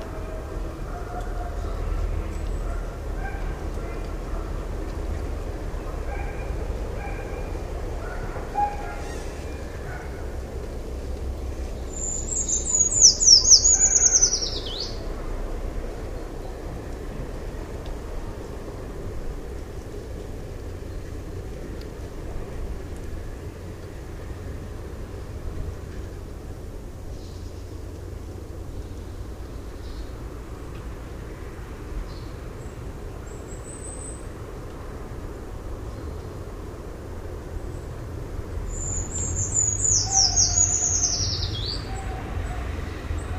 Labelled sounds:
Eurasian Treecreeper (Certhia familiaris)
- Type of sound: song